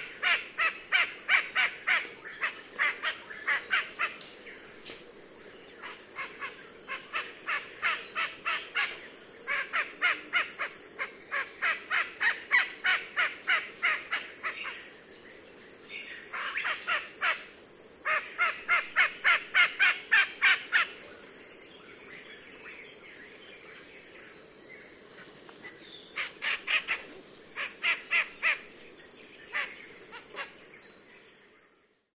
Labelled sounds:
Mao (Gymnomyza samoensis)
- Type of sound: alarm call